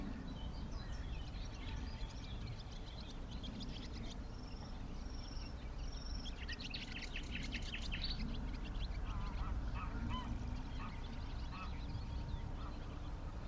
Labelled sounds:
Barn Swallow (Hirundo rustica)
- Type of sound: flight call, song
- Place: Region Hannover (near Uetze), Niedersachsen, Germany
- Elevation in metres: 50
- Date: 2021-04-30 13:11